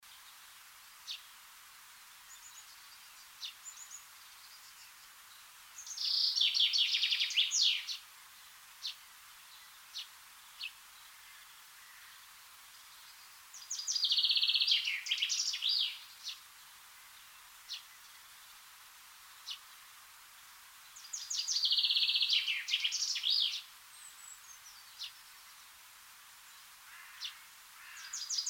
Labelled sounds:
Common Chaffinch (Fringilla coelebs)
- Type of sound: song
- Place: Mammendorf, Oberbayern, Bayern, Germany
- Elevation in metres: 550
- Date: 2017-06-18 08:00